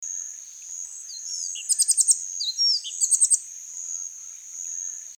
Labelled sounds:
Swamp Flycatcher (Muscicapa aquatica)
- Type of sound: song
- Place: Nchelenge Papyrus marsh, Luapula Province, Zambia
- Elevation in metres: 950
- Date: 2021-12-18 07:47